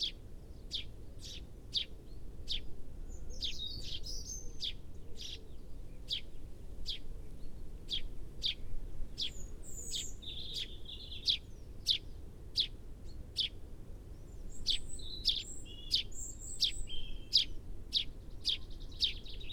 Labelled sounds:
Eurasian Tree Sparrow (Passer montanus)
- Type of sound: call